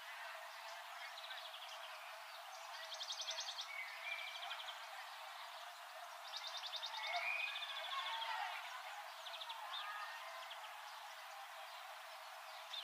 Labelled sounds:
Western Bonelli's Warbler (Phylloscopus bonelli)